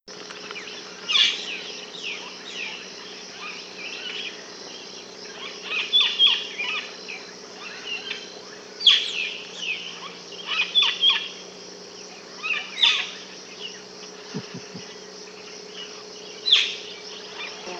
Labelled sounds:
Red-fan Parrot (Deroptyus accipitrinus)
- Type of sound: call
- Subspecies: accipitrinus
- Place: Kapawi Lodge, 170km SE Puyo, Pastaza Province, Ecuador
- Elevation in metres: 260
- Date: 2013-11-06 06:30
- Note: Behind the lodge in primary forest close to the river. Two birds feeding in a tree